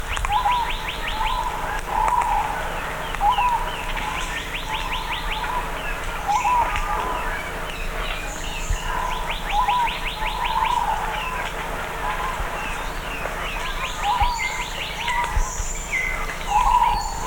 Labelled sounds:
Flame-breasted Sunbird (Cinnyris solaris)
- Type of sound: song
- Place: Komodo Island National Park, Loh Liang, Indonesia
- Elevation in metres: 20
- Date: 1997-08-08